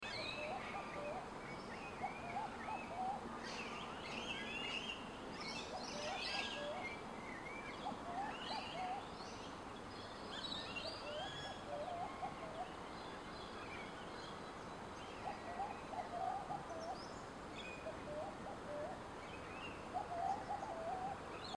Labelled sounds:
Bar-shouldered Dove (Geopelia humeralis)
- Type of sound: call
- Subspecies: humeralis
- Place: Mudgeeraba, Queensland, Australia
- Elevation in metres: 10
- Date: 2015-07-06 07:00
- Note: A bird calling in the early morning